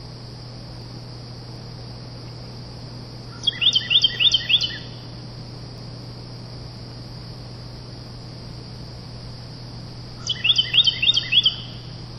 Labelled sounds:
Carolina Wren (Thryothorus ludovicianus)
- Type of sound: song